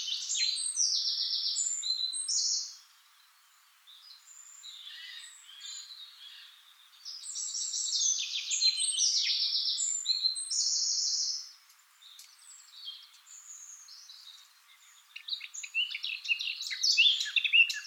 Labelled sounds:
Eurasian Blackcap (Sylvia atricapilla)